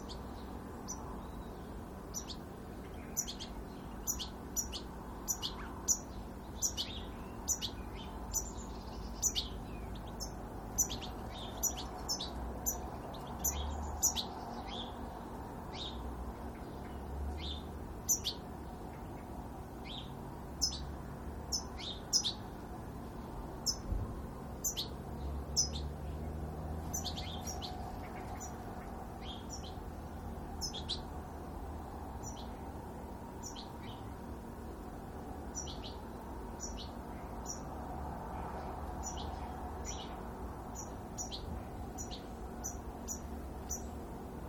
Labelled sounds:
European Goldfinch (Carduelis carduelis)